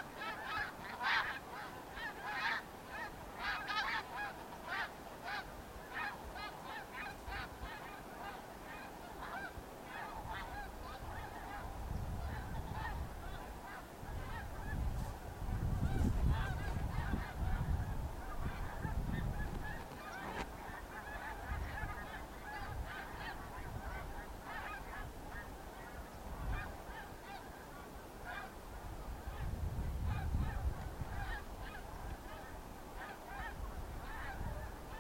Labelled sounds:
Snow Goose (Anser caerulescens)
- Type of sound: flight call